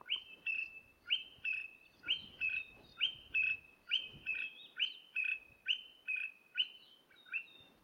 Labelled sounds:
Greater Honeyguide (Indicator indicator)
- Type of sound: song
- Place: Ngulia Lodge, Tsavo West NP, Kenya
- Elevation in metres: 950
- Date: 2015-10-24 10:00